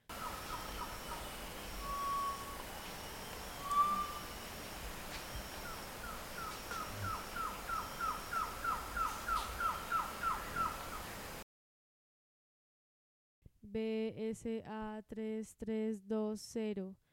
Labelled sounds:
White-throated Tinamou (Tinamus guttatus)
- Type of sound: song
- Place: PNN Chiribiquete, Solano, Caquetá, Colombia
- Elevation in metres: 350
- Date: 2000-11-01